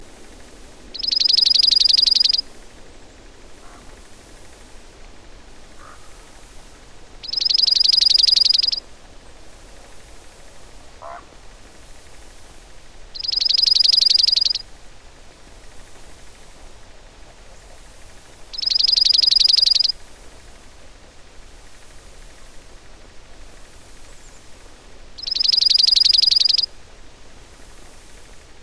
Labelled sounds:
Dark-eyed Junco (Junco hyemalis)
- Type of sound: song
- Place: Golden gate SP, CO, United States
- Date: 1998-04-05 07:00
- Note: ID certainty 100%. (Archiv. tape 75 side B track 11 seq. A)